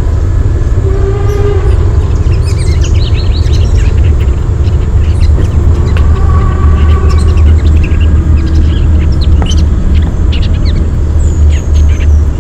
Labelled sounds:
House Wren (Troglodytes aedon)
- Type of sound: song